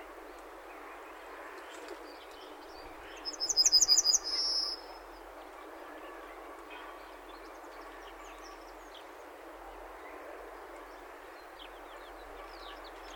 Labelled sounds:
Yellowhammer (Emberiza citrinella)
- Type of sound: song